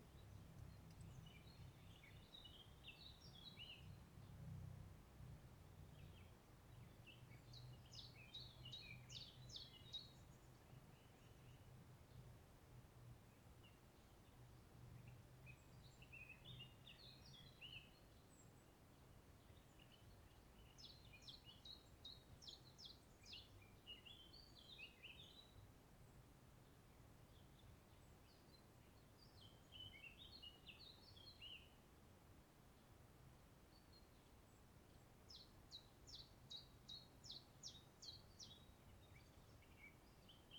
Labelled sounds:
Common Chiffchaff (Phylloscopus collybita)